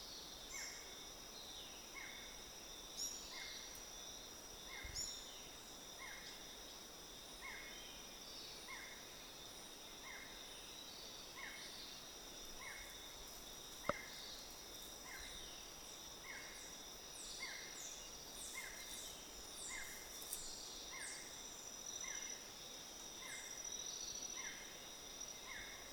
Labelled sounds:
Barred Forest Falcon (Micrastur ruficollis)
- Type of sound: call
- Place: TCU Research Station, Costa Rica
- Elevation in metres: 650
- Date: 2011-03-17 05:00
- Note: Unseen bird, primary forest, called fro ca. 3 hours continiously